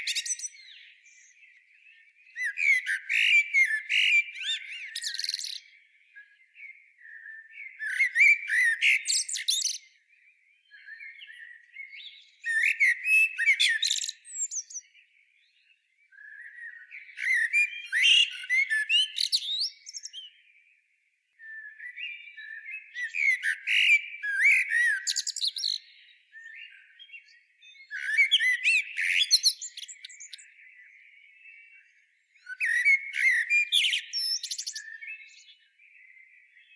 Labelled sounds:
Common Blackbird (Turdus merula)
- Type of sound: song